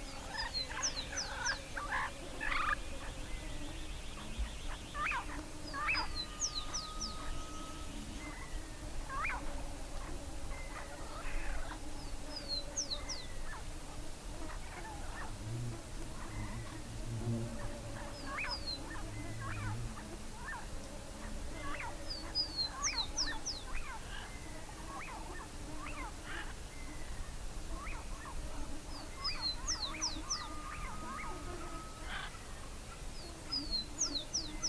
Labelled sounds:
Rufous-collared Sparrow (Zonotrichia capensis)